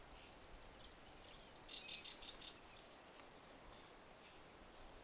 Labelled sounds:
Common Kingfisher (Alcedo atthis)
- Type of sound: call
- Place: Marjal dels Moros (Sagunt), Valencia, Comunidad Valenciana, Spain
- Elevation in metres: 0
- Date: 2020-07-09 20:07